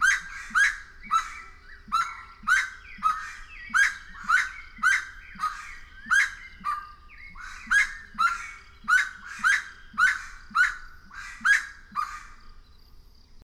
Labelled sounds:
Slaty-breasted Wood Rail (Aramides saracura)